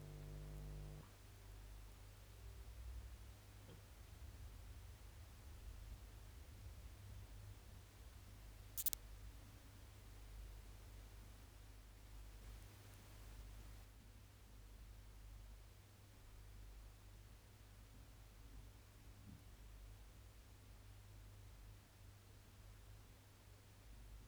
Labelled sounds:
Calabrian Speckled Bush-cricket (Leptophyes calabra)
- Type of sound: calling song
- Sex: male
- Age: adult
- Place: Calabria, M. Tiriolo, 7 viii 08, Italy
- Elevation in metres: 854
- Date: 2008-08-21 20:37
- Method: studio recording
- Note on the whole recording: dier 2, RL9, 19°C